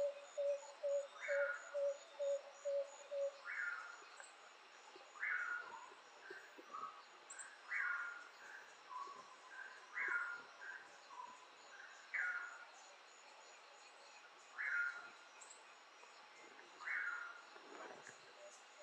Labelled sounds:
Tawny-bellied Screech Owl (Megascops watsonii)
- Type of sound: song